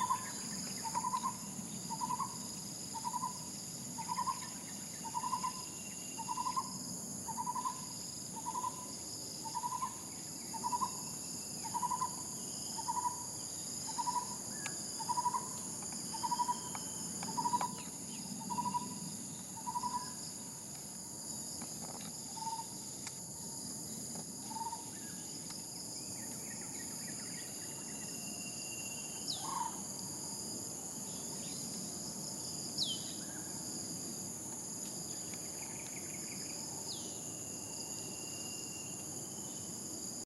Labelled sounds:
Lineated Barbet (Psilopogon lineatus)
- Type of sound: song